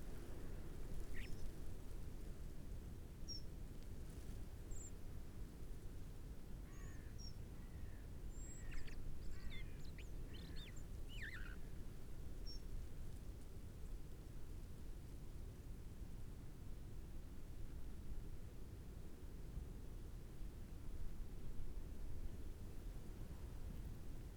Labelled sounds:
Common Blackbird (Turdus merula)